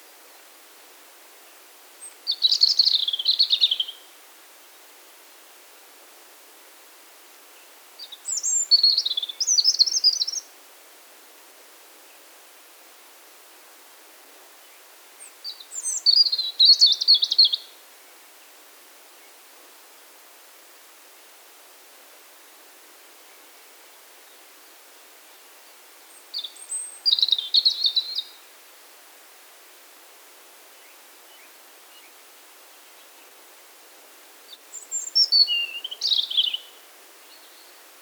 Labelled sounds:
European Robin (Erithacus rubecula)
- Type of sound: song
- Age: adult
- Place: Gemeinde Brand bei Bludenz (near Brand bei Bludenz), Bludenz, Vorarlberg, Austria
- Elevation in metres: 1600
- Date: 2021-04-23 09:00